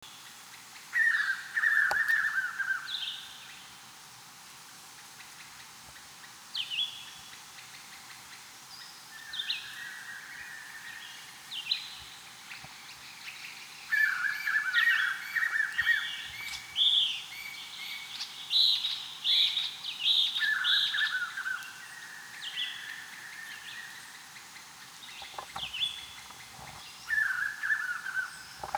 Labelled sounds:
Caatinga Puffbird (Nystalus maculatus)
- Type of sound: song
- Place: Taquara - Belmonte, Bahia, Brazil
- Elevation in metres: 220
- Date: 2018-08-07 06:00
- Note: FCF 2468